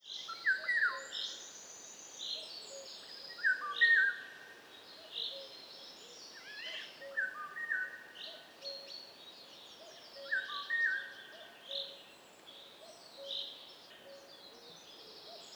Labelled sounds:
Eurasian Golden Oriole (Oriolus oriolus)
- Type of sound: song
- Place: Palupõhja, Elva Parish, Tartu maakond, Estonia
- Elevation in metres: 40
- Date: 2022-06-18 18:30